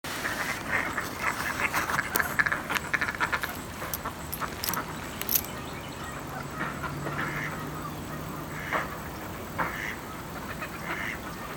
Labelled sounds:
Mallard (Anas platyrhynchos)
- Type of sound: call
- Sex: female, male
- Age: adult
- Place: S Cape May Meadows, Cape May Cty, New Jersey, United States
- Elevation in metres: 0
- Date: 2019-10-21 14:20
- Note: Same birds as XC536892